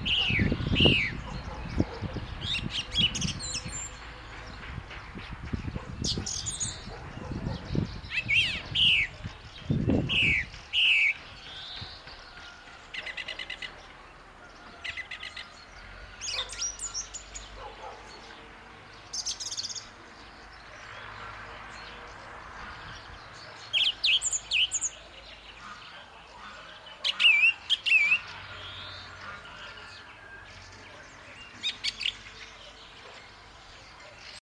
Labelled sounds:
Song Thrush (Turdus philomelos)
- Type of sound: song